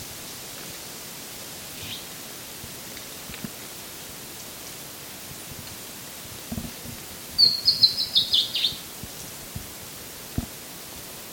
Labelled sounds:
Bertoni's Antbird (Drymophila rubricollis)
- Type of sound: song
- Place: Doutor Pedrinho, Santa Catarina, Brazil
- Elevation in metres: 600
- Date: 2018-07-07 14:30